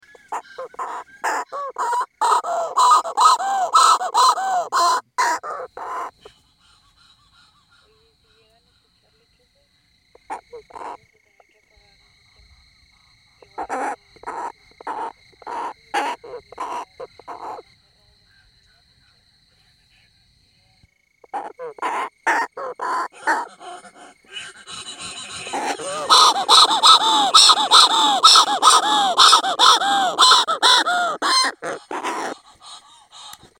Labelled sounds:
Townsend's Shearwater (Puffinus auricularis)
- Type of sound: call
- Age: adult
- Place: Isla Socorro -- Volcán Everman, Mexico
- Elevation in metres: 950
- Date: 2022-02-08 22:00